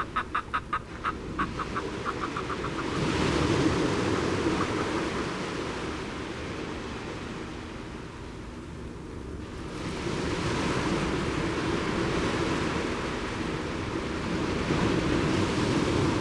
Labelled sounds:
Northern Fulmar (Fulmarus glacialis)
- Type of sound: call